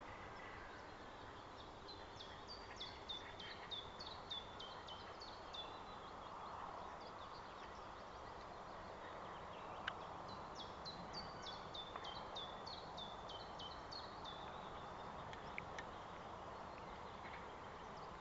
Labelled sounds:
Common Chiffchaff (Phylloscopus collybita)
- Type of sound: song
- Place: Zvenigovsky District, Mari El Republic, Russian Federation
- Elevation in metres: 60
- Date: 2013-05-09 09:30